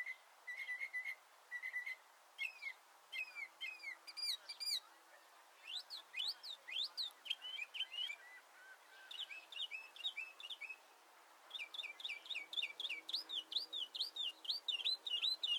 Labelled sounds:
Northern Mockingbird (Mimus polyglottos)